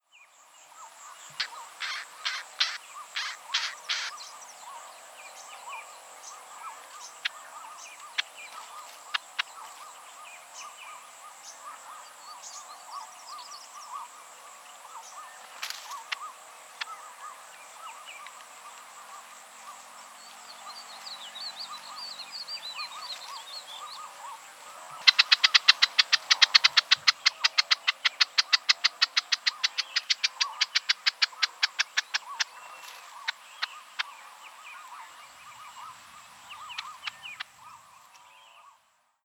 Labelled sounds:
Brown Bush Warbler (Locustella luteoventris)
- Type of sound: call
- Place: Sun Ju Viewpoint, Doi Lang, Thailand
- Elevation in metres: 2100
- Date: 2019-02-21 09:30
- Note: 75% confident of ID. Bird was seen making brief visits from roadside grass onto pavement. Calls were elicited in response to playback of the monotonous Brown Grasshopper-warbler song. Though I briefly saw a ground-walking skulker in thick scrub from a distance of ~1m, ID is largely based on comparison with XC158524 & XC150120. A cut was made in the audio at 0:25